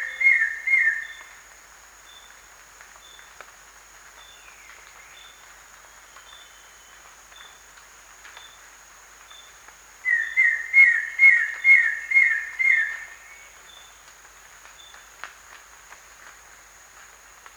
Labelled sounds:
White-shouldered Antbird (Percnostola melanoceps)
- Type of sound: song